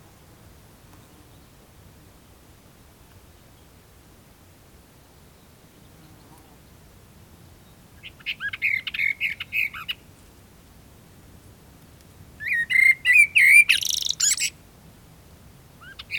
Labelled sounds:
Common Blackbird (Turdus merula)
- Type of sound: song